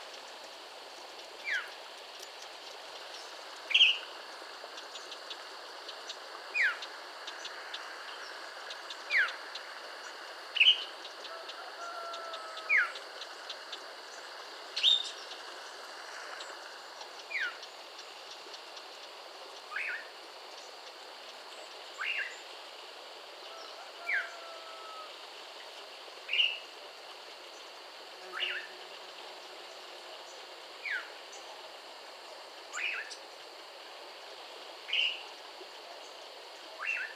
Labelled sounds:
Blue Mockingbird (Melanotis caerulescens)